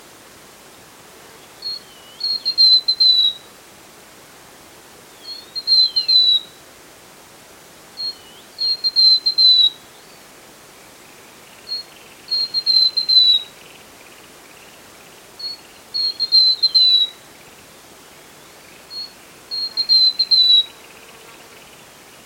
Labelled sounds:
Friendly Bush Warbler (Locustella accentor)
- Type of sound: song
- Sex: male
- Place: Laban Rata, Mount Kinabalu, Sabah, Malaysia
- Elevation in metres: 3300
- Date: 1982-11-17 07:30
- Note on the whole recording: Close to the ground, in dense alpine vegetation near Panar Laban Hut